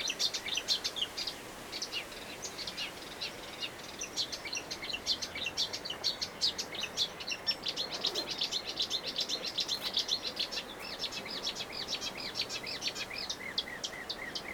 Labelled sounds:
Marsh Warbler (Acrocephalus palustris)
- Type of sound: song